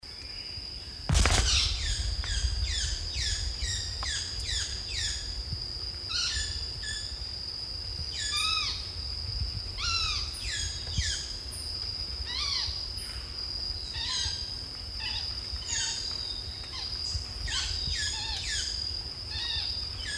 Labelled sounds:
Ruddy Woodcreeper (Dendrocincla homochroa)
- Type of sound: call
- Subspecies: ruficeps
- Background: Dendrocincla fuliginosa (calls and song), Cyanocorax affinis (call)
- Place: Magdalena: San Lorenzo ridge, Sierra Nevada de Santa Marta, Colombia
- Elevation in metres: 1775
- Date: 2007-02-24 16:50
- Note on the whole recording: Humid forest. Krabbe (2008) cut 4. Tape reference: B 233-247